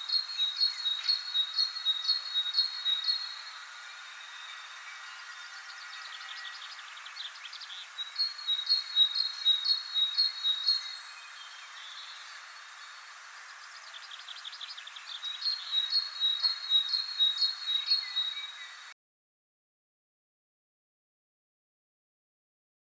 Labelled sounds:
Great Tit (Parus major)
- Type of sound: song